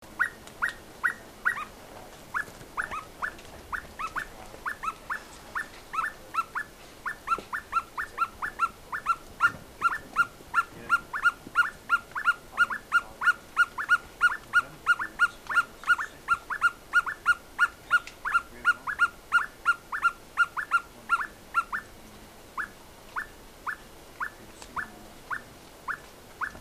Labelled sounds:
Blackish Tapaculo (Scytalopus latrans)
- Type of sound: call
- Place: Parque Natural Munchique, sector Romelia, Colombia
- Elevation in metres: 2650
- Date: 2010-02-04 13:30